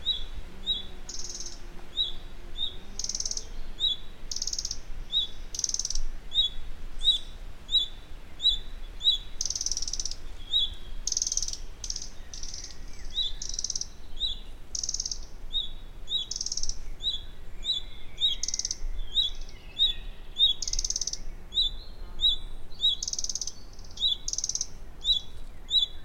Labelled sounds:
Red-breasted Flycatcher (Ficedula parva)
- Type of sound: alarm call